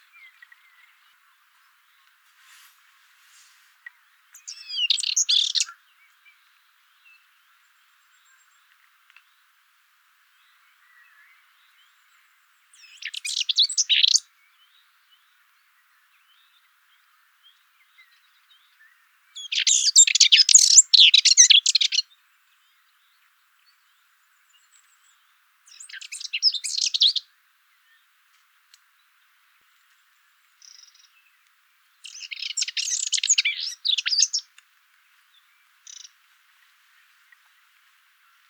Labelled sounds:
Moltoni's Warbler (Curruca subalpina)